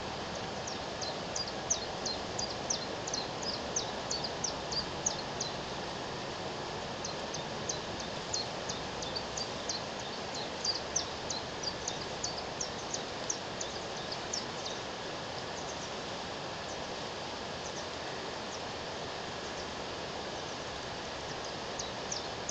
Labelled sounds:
Common Chiffchaff (Phylloscopus collybita)